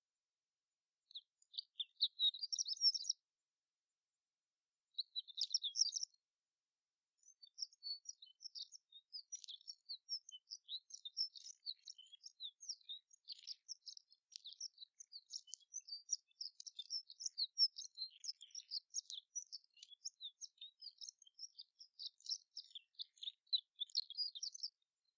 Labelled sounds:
Horned Lark (Eremophila alpestris)
- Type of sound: song